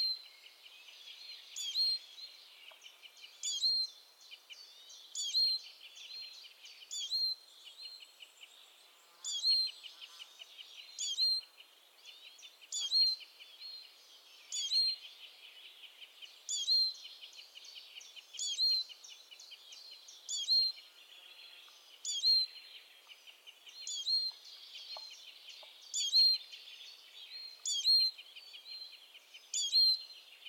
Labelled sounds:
Eurasian Siskin (Spinus spinus)
- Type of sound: call